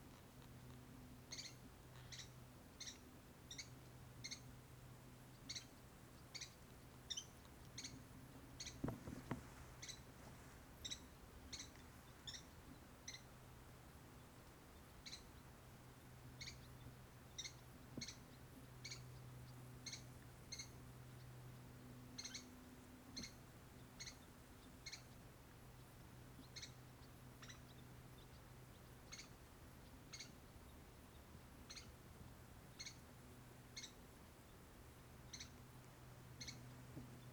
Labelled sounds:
Water Rail (Rallus aquaticus)
- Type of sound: call
- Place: Gmina Góra (near Radosław), górowski, Dolnośląskie, Poland
- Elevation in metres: 80
- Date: 2021-08-28 13:15
- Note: Small reed bed in the the small river. Recorder Zoom Zoom H5+ Sennheiser MKE 600. No edit